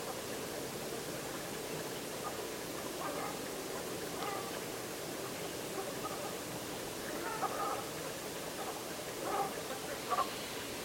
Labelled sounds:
Brant Goose (Branta bernicla)
- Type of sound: call, flight call, nocturnal flight call
- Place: Great Britain (near Meppershall), Central Bedfordshire, England, United Kingdom
- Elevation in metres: 70
- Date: 2020-04-02 00:08
- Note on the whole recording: Recorder runs all night. No modification to recording, but 300Hz high-pass filter set on recorder. Not what I was expecting in Central Bedfordshire!